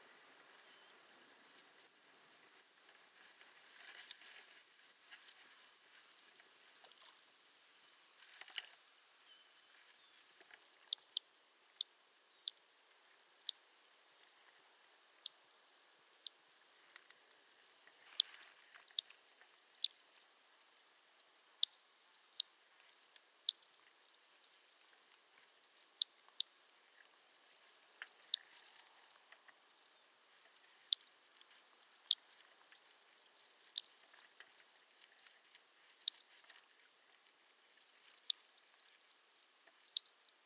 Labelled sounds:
Savannah Sparrow (Passerculus sandwichensis)
- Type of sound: call